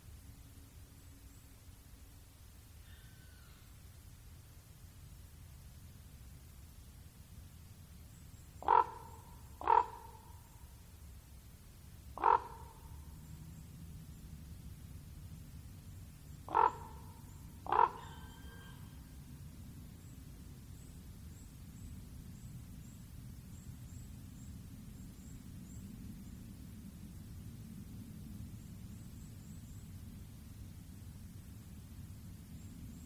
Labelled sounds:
Northern Raven (Corvus corax)
- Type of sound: call